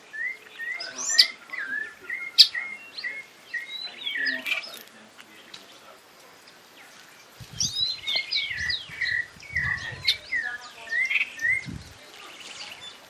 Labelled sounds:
Rufous-bellied Thrush (Turdus rufiventris)
- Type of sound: song
- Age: adult
- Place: Euclides da Cunha, Bahia, Brazil
- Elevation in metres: 550
- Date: 2022-01-09 12:24